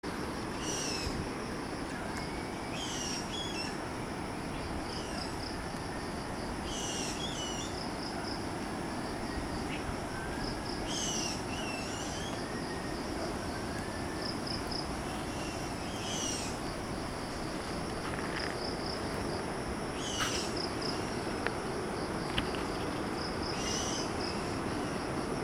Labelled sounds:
Mindoro Bulbul (Hypsipetes mindorensis)
- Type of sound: song
- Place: Puerto Galera, Oriental Mindoro, MIMAROPA, Philippines
- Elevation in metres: 340
- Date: 2016-10-15 08:00